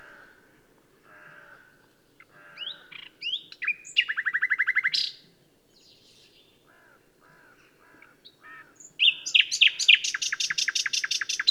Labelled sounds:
Common Nightingale (Luscinia megarhynchos)
- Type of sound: song
- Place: Wicken Fen, Cambridgeshire, England, United Kingdom
- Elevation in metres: 0
- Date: 2017-04-14 05:00
- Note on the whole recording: Recorded with Wildtronics mono parabolic mic to Zoom H4n. High-pass filter (>100hz) to reduce tractor noise